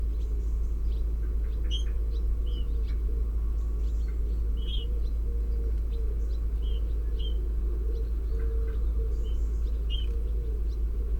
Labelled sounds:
Eurasian Bullfinch (Pyrrhula pyrrhula)
- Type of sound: call
- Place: Ryedale District (near Helperthorpe), North Yorkshire, England, United Kingdom
- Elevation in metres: 80
- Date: 2009-08-31